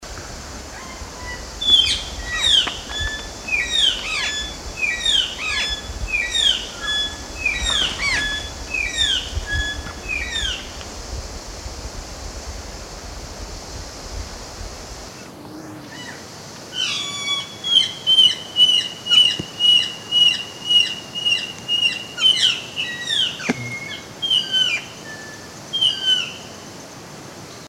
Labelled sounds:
Song Parrot (Geoffroyus heteroclitus)
- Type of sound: call
- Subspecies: heteroclitus
- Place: lower Baranaigasi Ridge, Makira, Solomon Islands
- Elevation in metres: 350
- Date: 2006-12-06 08:15
- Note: Tape ref. B 377-379, 401-403